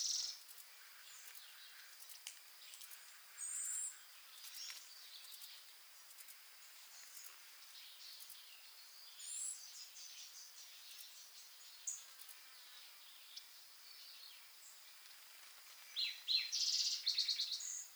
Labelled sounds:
Green-tailed Towhee (Pipilo chlorurus)